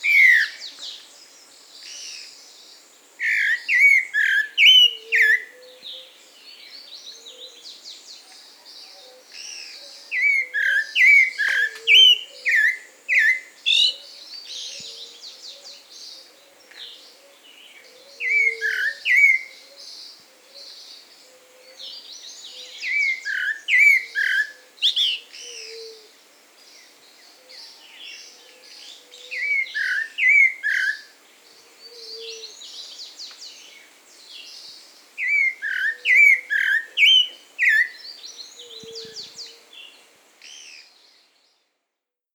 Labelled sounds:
Pale-breasted Thrush (Turdus leucomelas)
- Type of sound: song